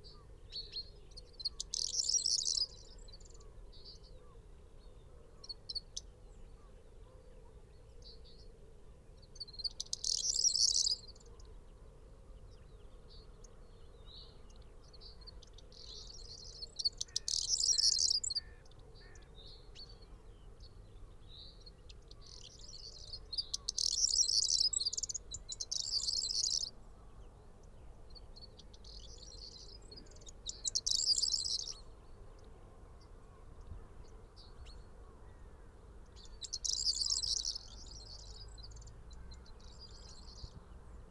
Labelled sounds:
Corn Bunting (Emberiza calandra)
- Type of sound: song